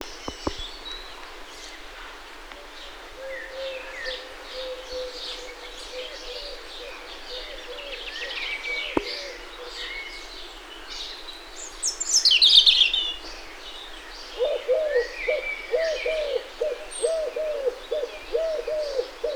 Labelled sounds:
Eurasian Collared Dove (Streptopelia decaocto)
- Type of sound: song
- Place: Beddgelert, Gwynedd, Wales, United Kingdom
- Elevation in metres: 50
- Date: 2023-05-25 06:42